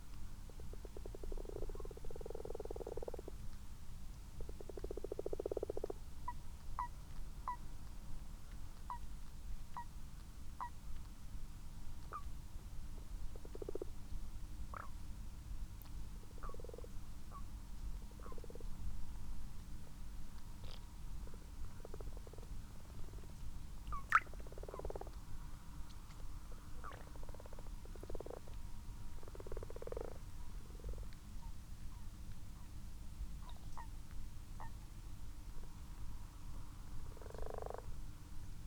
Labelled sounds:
Common Frog (Rana temporaria)
- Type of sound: advertisement call